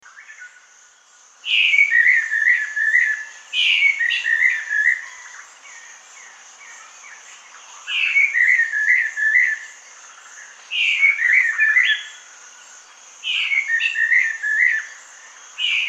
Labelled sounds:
Red-capped Robin-Chat (Cossypha natalensis)
- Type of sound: song
- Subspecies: intensa
- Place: Mokwazi Forest, nr Chibaka, Nkhata Bay, Northern Region, Malawi
- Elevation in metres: 600
- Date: 2015-12-03 07:34
- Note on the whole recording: Same bird as XC364980